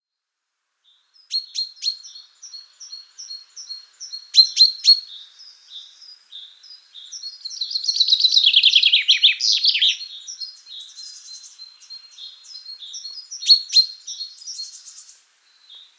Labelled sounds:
Common Chaffinch (Fringilla coelebs)
- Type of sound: call, song
- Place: Sør-Fron, Oppland, Norway
- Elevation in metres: 800
- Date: 2017-07-17 08:00